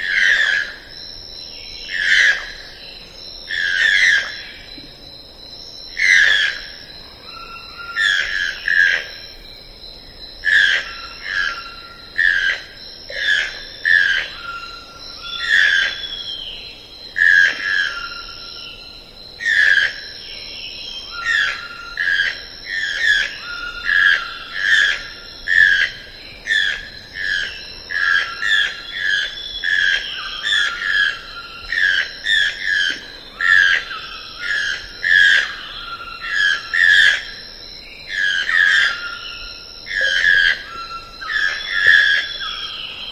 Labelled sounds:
Channel-billed Toucan (Ramphastos vitellinus)
- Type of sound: song